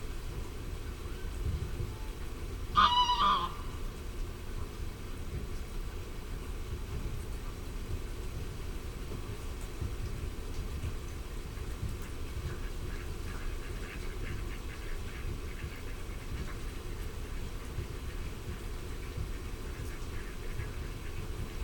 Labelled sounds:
Greylag Goose (Anser anser)
- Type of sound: call
- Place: Tobermory, Argyll and Bute, Scotland, United Kingdom
- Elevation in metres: 0
- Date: 2009-04-30
- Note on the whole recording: Greylag goose calls ... not filtered ... parabolic ... background noise ... wind and rain ... recorded pre light